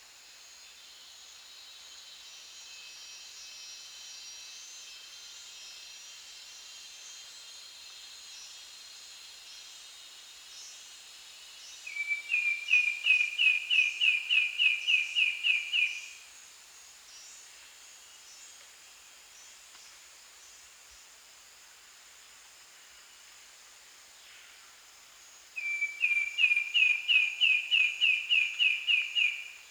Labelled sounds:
Sooty Antbird (Percnostola fortis)
- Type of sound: song